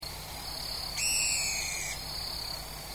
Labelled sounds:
Tufted Antshrike (Mackenziaena severa)
- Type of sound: alarm call
- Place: Parque do Zizo, Sao Paulo State, Brazil
- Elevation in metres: 630
- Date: 2005-12-05 7:15